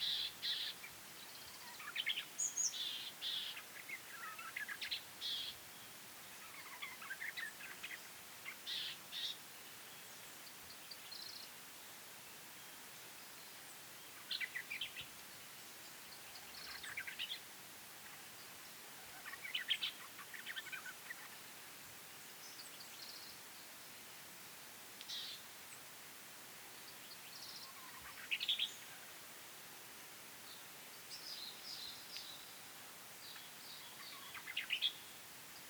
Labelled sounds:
Manchurian Bush Warbler (Horornis canturians)
- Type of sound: subsong